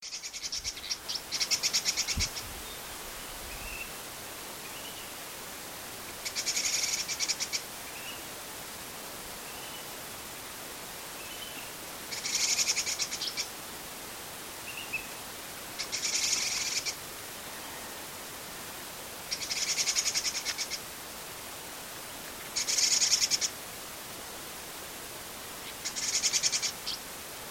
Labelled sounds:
Karoo Scrub Robin (Cercotrichas coryphoeus)
- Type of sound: alarm call
- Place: Graaff-Reinet, Western District, Eastern Cape, South Africa
- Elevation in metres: 800
- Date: 2017-10-10 08:00